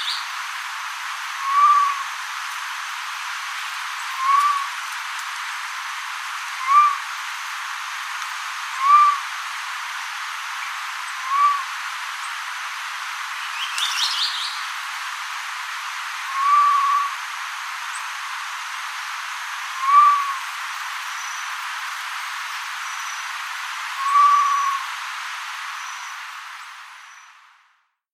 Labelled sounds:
Grey Tinamou (Tinamus tao)
- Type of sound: call